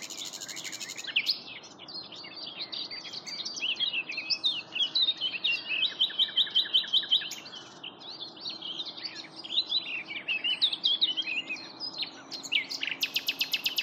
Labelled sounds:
Common Nightingale (Luscinia megarhynchos)
- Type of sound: song